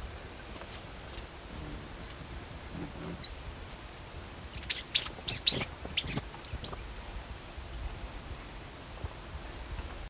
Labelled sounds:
Lacrimose Mountain Tanager (Anisognathus lacrymosus)